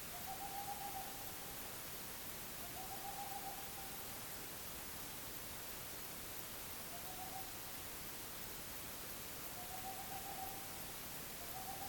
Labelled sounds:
Boreal Owl (Aegolius funereus)